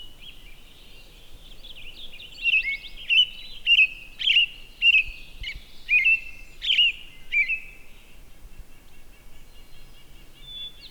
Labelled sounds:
American Robin (Turdus migratorius)
- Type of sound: song
- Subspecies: propinquus
- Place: Yuba Pass, California, United States
- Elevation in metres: 2050
- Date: 2010-06-16 07:15
- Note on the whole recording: this is a continuation of file XC103059 - same individual, same session